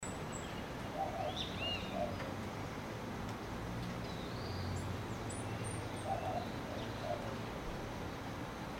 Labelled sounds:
White-winged Dove (Zenaida asiatica)
- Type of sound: song
- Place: El Progreso, Yoro, Honduras
- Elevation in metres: 30
- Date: 2013-11-17 07:00